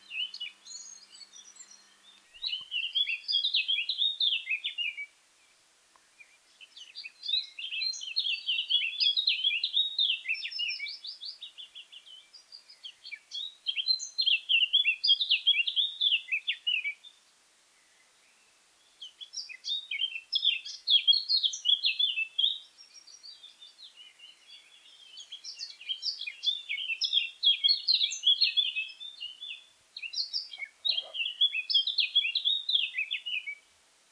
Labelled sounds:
Eurasian Blackcap (Sylvia atricapilla)
- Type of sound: song
- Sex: male
- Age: adult
- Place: Gmina Podegrodzie (near Stary Sącz), nowosądecki, Małopolskie, Poland
- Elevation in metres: 300
- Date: 2020-06-20 06:30